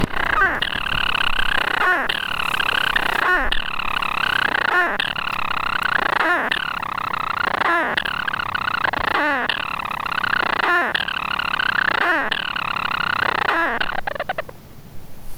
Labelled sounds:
European Storm Petrel (Hydrobates pelagicus)
- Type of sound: song
- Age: adult
- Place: Mykines, Vága Municipality, Denmark
- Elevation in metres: 100
- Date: 2021-07-10 01:00